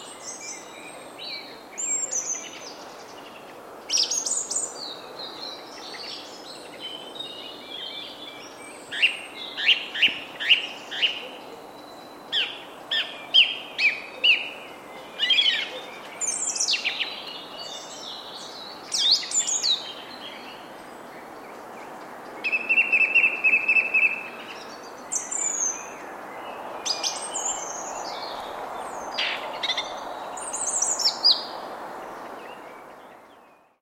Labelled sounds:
Song Thrush (Turdus philomelos)
- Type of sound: song